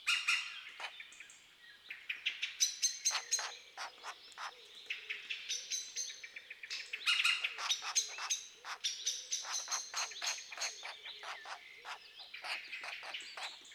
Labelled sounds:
European Green Woodpecker (Picus viridis)